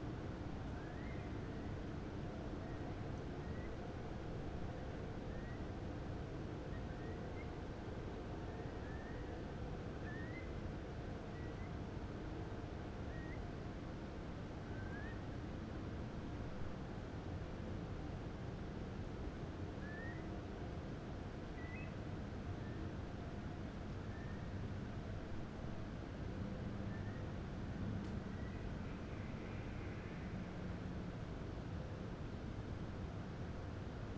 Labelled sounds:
Eurasian Curlew (Numenius arquata)
- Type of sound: flight call